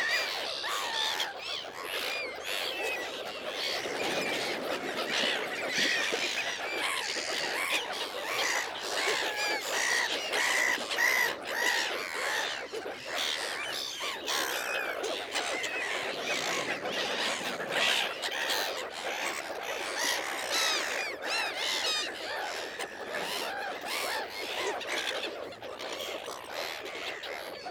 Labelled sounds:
Black-headed Gull (Chroicocephalus ridibundus)
- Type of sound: call